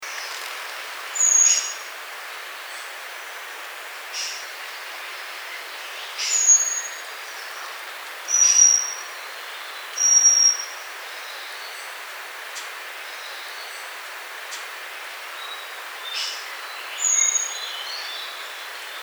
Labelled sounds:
Pygmy Cupwing (Pnoepyga pusilla)
- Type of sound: song
- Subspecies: rufa
- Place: Java, Cibodas NP, between the waterfall and Botanic Gardens, Indonesia
- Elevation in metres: 1400
- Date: 2012-11-07 06:13